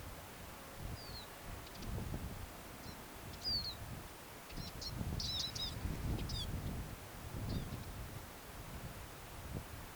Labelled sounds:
Eurasian Siskin (Spinus spinus)
- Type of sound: flight call
- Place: Schlappinerjoch, Gargellen, Bez. Bludenz, Vorarlberg, Austria
- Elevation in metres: 2200
- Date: 2021-09-09 09:45